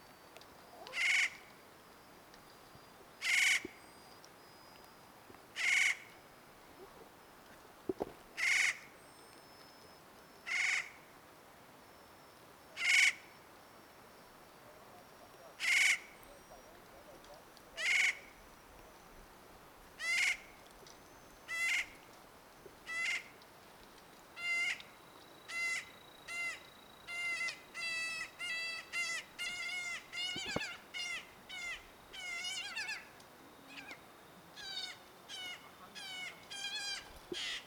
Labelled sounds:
Spotted Nutcracker (Nucifraga caryocatactes)
- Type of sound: call
- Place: Mount Sylvania, Taiwan
- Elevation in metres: 3000
- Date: 2020-06-22 14:00